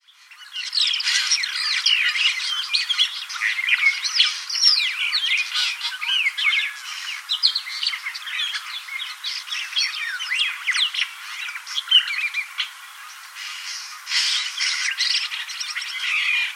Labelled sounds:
Black-bellied Starling (Notopholia corusca)
- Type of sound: call
- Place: Near Martindale, Eastern Cape, South Africa
- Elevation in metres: 240
- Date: 2016-08-27 09:45
- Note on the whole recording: Calls from a flock of birds on the edge of riverine forest